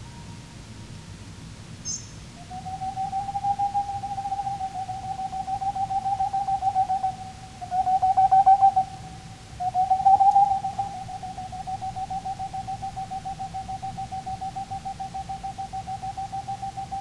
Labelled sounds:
Boreal Owl (Aegolius funereus)